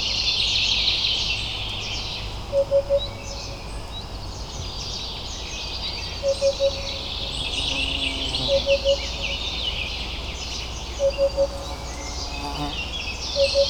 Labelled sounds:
Eurasian Hoopoe (Upupa epops)
- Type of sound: song